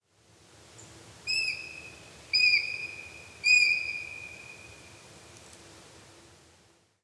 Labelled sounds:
European Golden Plover (Pluvialis apricaria)
- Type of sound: call
- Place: Kåddis, Umeå, Västerbottens län, Sweden
- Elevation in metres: 60
- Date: 2022-08-20 05:00